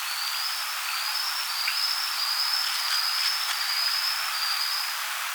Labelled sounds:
Common Sandpiper (Actitis hypoleucos)
- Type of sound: nocturnal flight call
- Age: adult
- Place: Priokskiy (near Nizhnij Novgorod), Nizhny Novgorod Urban Okrug, Nizhegorodskaya oblast', Russian Federation
- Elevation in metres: 150
- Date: 2020-05-09 21:44